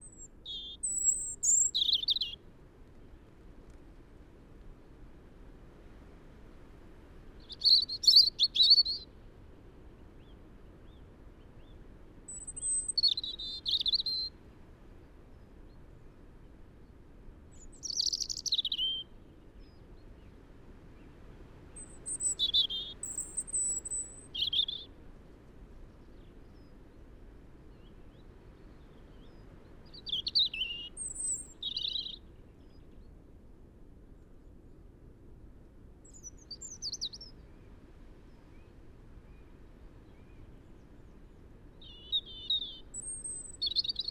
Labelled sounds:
European Robin (Erithacus rubecula)
- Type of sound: song
- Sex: male
- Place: Ryedale District (near Helperthorpe), North Yorkshire, England, United Kingdom
- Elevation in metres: 80
- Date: 2014-02-24 07:20
- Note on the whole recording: Robin song ... not filtered ... parabolic ... windy